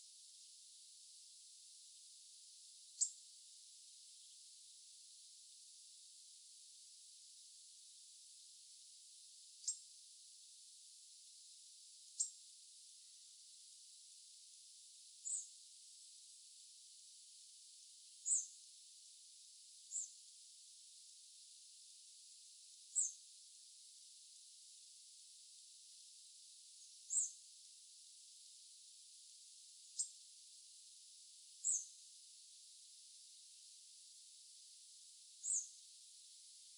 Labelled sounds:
Hawfinch (Coccothraustes coccothraustes)
- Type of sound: call